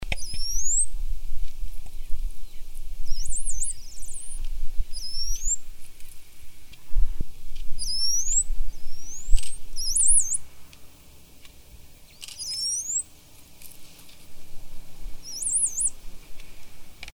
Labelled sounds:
Grey-winged Inca Finch (Incaspiza ortizi)
- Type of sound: song
- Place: Celendín, Cajamarca, Peru
- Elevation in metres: 2300
- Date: 2016-10-25 17:00